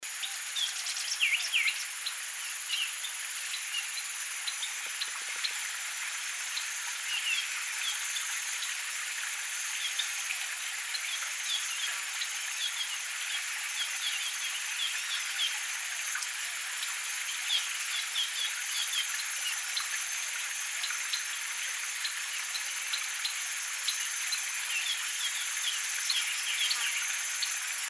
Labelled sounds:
White-bellied Munia (Lonchura leucogastra)
- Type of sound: call
- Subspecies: manueli
- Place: Maragusan (San Mariano) (near Maragusan), Compostela Valley, Davao Region, Philippines
- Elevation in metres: 700
- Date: 2020-02-12 17:54